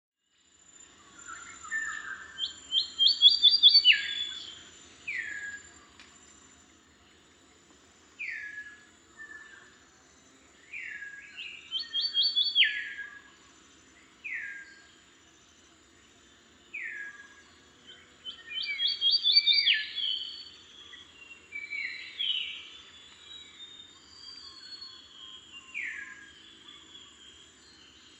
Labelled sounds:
Mangrove Whistler (Pachycephala cinerea)
- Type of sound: song
- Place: Kuala Selangor, Selangor, Malaysia
- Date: 2014-06-08 10:00